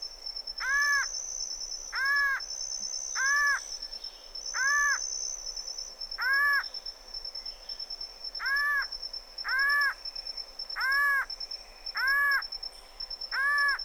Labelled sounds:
Variable Antshrike (Thamnophilus caerulescens)
- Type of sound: call